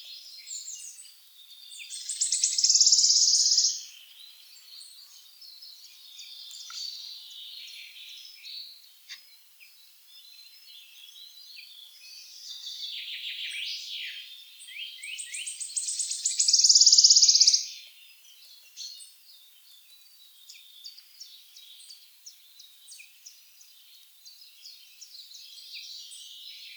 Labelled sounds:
Wood Warbler (Phylloscopus sibilatrix)
- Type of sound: song